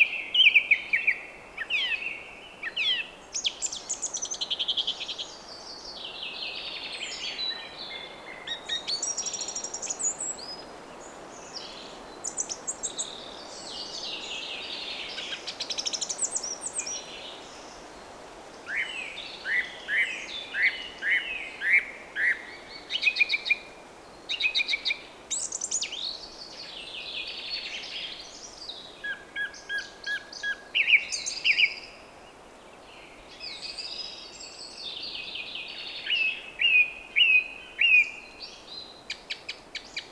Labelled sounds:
Song Thrush (Turdus philomelos)
- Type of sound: song